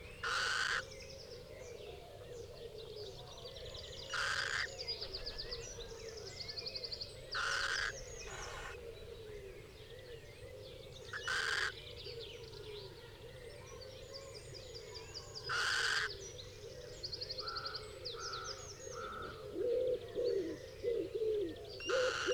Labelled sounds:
Little Owl (Athene noctua)
- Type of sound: call